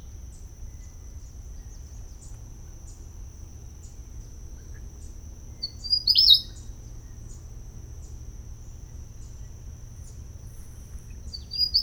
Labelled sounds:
Isthmian Wren (Cantorchilus elutus)
- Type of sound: song